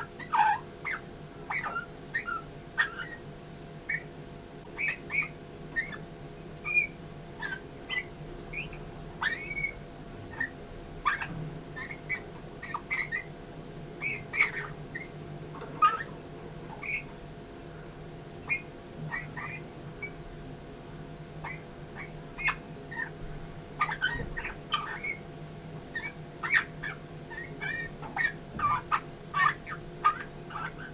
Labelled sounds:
Eurasian Bullfinch (Pyrrhula pyrrhula)
- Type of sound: song